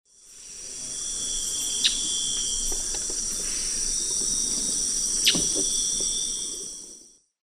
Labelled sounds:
Green Kingfisher (Chloroceryle americana)
- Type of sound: flight call
- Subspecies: americana
- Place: Orellana: Laguna Añangu ('Napo Wildlife Center'), s-bank Río Napo, Ecuador
- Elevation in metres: 225